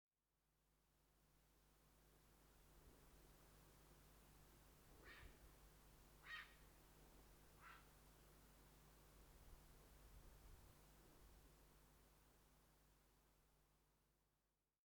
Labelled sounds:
Grey Heron (Ardea cinerea)
- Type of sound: nocturnal flight call
- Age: adult
- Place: Rùm, Highland Council, Scotland, United Kingdom
- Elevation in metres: 10
- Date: 2022-01-17 20:33